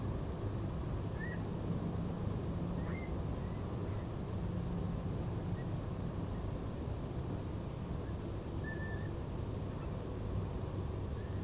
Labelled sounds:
Eurasian Curlew (Numenius arquata)
- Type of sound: nocturnal flight call
- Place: Arrondissement de Caen (near Feuguerolles-Bully), Calvados, Normandie, France
- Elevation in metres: 60
- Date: 2022-04-22 01:25